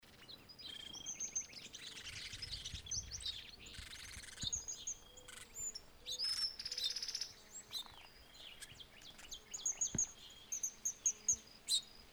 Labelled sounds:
Black-throated Sparrow (Amphispiza bilineata)
- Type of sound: call
- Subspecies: deserticola
- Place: Portal, Arizona, United States
- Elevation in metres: 1300
- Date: 2011-07-05 06:20
- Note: multiple birds, uncertain reason for interaction